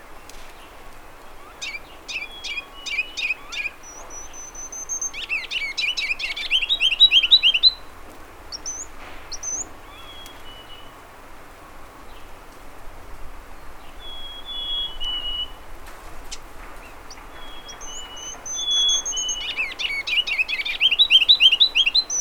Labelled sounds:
Ruby-crowned Kinglet (Corthylio calendula)
- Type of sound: song